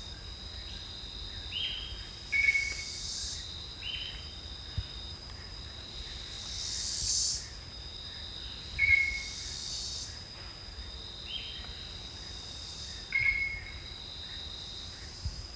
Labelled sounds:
Black-chested Jay (Cyanocorax affinis)
- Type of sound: call
- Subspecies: affinis
- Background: Turdus flavipes (song)
- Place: Magdalena: San Lorenzo ridge, Sierra Nevada de Santa Marta, Colombia
- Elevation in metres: 1800
- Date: 2007-02-02 17:58
- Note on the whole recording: Humid forest. Krabbe (2008) cut 2. Tape reference: B 647-667